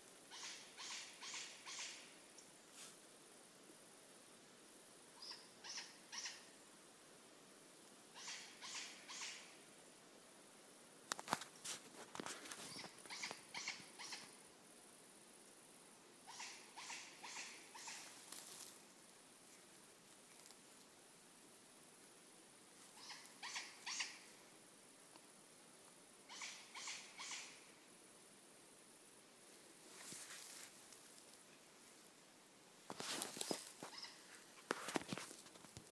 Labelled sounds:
Great Grey Owl (Strix nebulosa)
- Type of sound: begging call